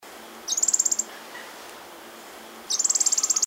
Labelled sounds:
Green-tailed Sunbird (Aethopyga nipalensis)
- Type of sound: call
- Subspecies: koelzi
- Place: Road between Dochula and Lamperi Royal Botanical Garden, Bhutan
- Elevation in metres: 2800
- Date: 2012-11-06 11:00
- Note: Two females seen here in thick understory cover